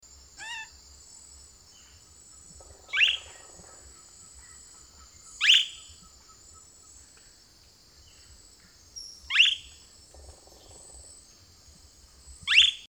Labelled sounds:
Ash-throated Gnateater (Conopophaga peruviana)
- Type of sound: call, song
- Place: Yasuní Research Station, Parque Nacional Yasuní, Orellana, Ecuador
- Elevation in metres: 250
- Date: 2010-08-23 07:15